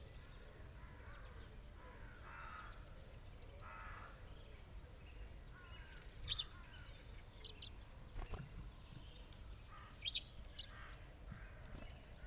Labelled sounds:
Eurasian Tree Sparrow (Passer montanus)
- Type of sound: call